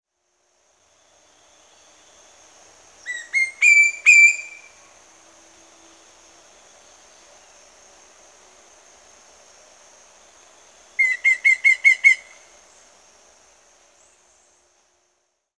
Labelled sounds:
Ringed Woodpecker (Celeus torquatus)
- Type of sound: song, subsong
- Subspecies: torquatus
- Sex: female
- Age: adult
- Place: Manaus, Amazonas, Brazil
- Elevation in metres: 100
- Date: 2021-06-27 07:44